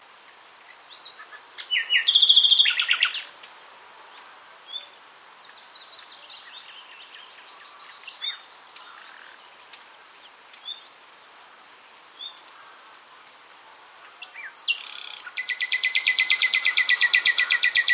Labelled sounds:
Common Nightingale (Luscinia megarhynchos)
- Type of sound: song
- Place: Dillingen a.d.Donau (near Gundelfingen an der Donau), Bavarian Swabia, Bavaria, Germany
- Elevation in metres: 440
- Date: 2014-04-19 20:30
- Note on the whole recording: out of shrubbery in a fen surrounding